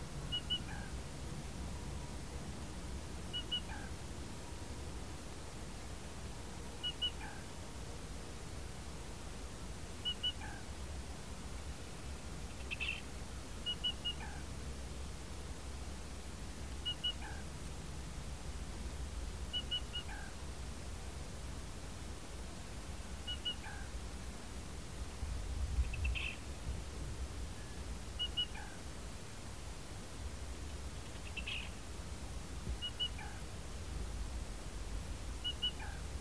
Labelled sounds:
Black Rail (Laterallus jamaicensis)
- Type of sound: song